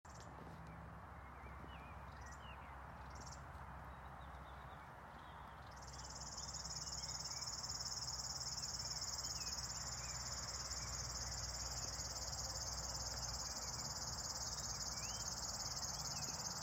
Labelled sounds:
River Warbler (Locustella fluviatilis)
- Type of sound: song
- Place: Uppsala, Uppsala, Uppsala län, Sweden
- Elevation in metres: 20
- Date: 2021-05-19 21:49
- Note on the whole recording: Sparse trees in a meadow next to a car road